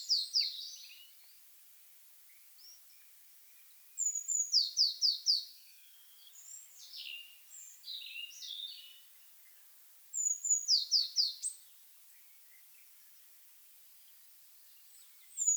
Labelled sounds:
Eurasian Blue Tit (Cyanistes caeruleus)
- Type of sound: song